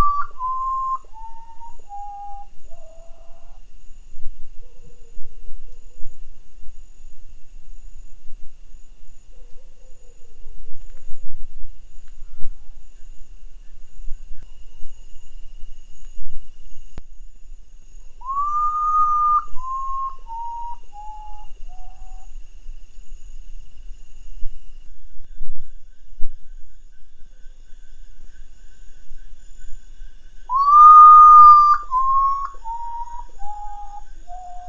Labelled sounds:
Common Potoo (Nyctibius griseus)
- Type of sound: song